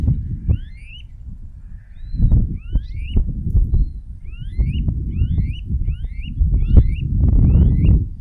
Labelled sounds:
Smooth-billed Ani (Crotophaga ani)
- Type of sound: song
- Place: Piedras Blancas, La Paz Department, Entre Ríos, Entre Rios, Argentina
- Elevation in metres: 20
- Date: 2022-02-23 17:30